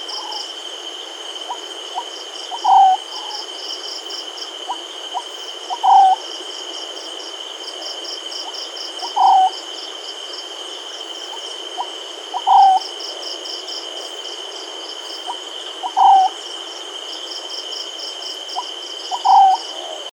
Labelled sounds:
Oriental Scops Owl (Otus sunia)
- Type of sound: song